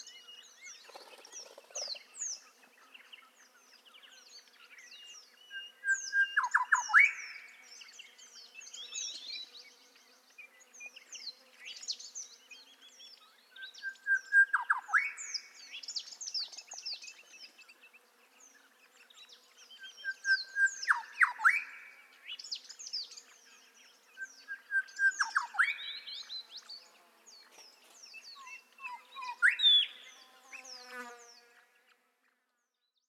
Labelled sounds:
Grey Shrikethrush (Colluricincla harmonica)
- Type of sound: song